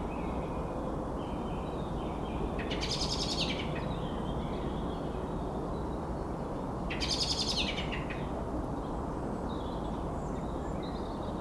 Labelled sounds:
Common Blackbird (Turdus merula)
- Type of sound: song